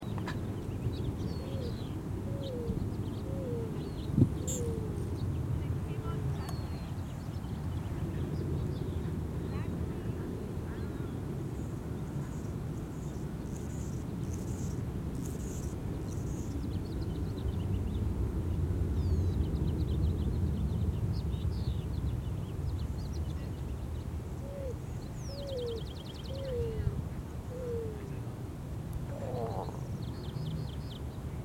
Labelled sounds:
Greater Roadrunner (Geococcyx californianus)
- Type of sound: song
- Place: California (near Newport Beach), Orange County, California, United States
- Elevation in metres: 0
- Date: 2017-01-28 11:30
- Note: Bird hidden in a snag, calling, nearly mid day. Sunny, clear skies, 70 degrees out